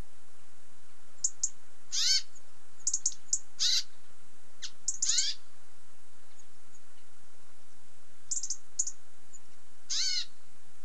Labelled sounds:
Brambling (Fringilla montifringilla)
- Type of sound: call